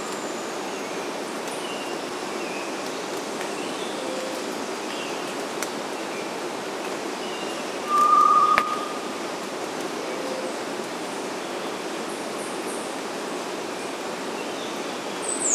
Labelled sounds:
Grey Tinamou (Tinamus tao)
- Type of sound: song